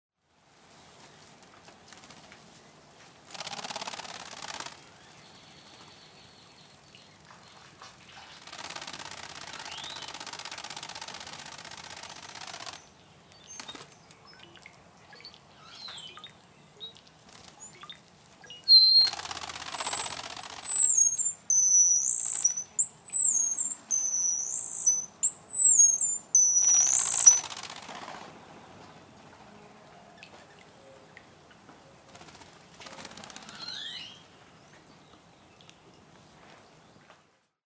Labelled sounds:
Bronzed Cowbird (Molothrus aeneus)
- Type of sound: call
- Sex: male
- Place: Laguna Atascosa NWR, Cameron Co., Texas, United States
- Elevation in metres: 0
- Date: 2015-05-14 18:25
- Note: female landed near male, he hovered over her and then gurgled, he then mated followed by high-pitched calls, and then she flew off followed by the male by bird feeders